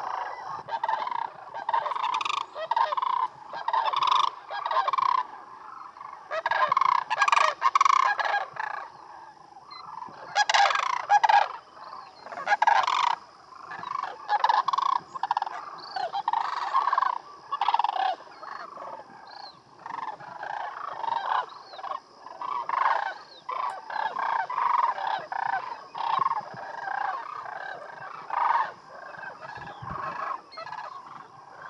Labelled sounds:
Sandhill Crane (Antigone canadensis)
- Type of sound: call